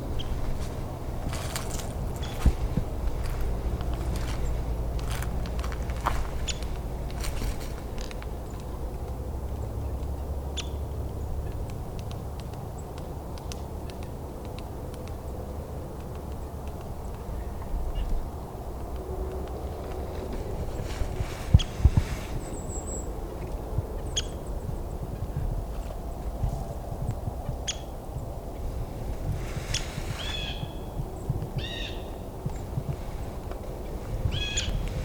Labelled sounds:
Downy Woodpecker (Dryobates pubescens)
- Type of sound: call